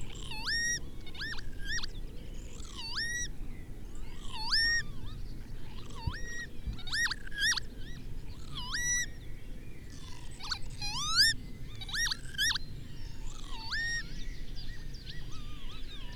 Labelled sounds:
Northern Lapwing (Vanellus vanellus)